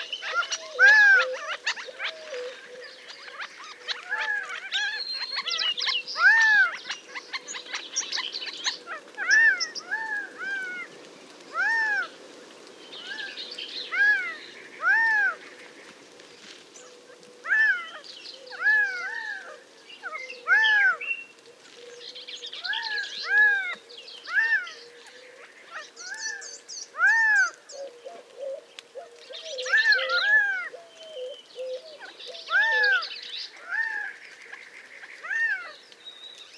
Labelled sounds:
Gambel's Quail (Callipepla gambelii)